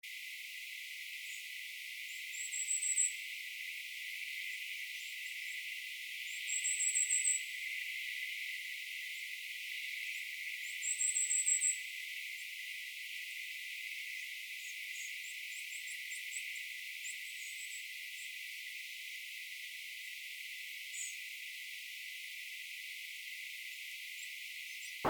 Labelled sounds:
Goldcrest (Regulus regulus)
- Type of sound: call
- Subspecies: buturlini
- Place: Elbrusskiy rayon, Kabardino-Balkarskaya Republits, Russian Federation
- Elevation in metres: 1500
- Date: 2016-10-13 08:00